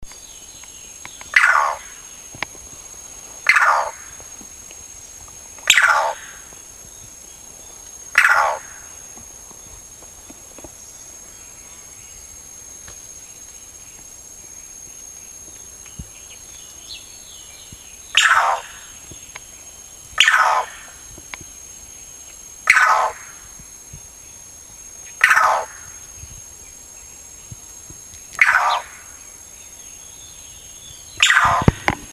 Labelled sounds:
Rwenzori Turaco (Gallirex johnstoni)
- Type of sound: call
- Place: Nyungwe Forest, Rwanda
- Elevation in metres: 2000
- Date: 2010-06-19